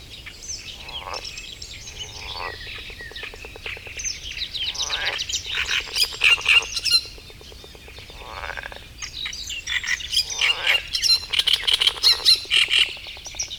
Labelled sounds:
Marsh Frog (Pelophylax ridibundus)
- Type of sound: advertisement call